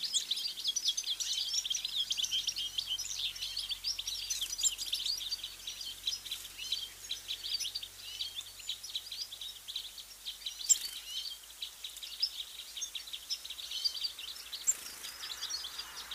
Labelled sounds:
European Goldfinch (Carduelis carduelis)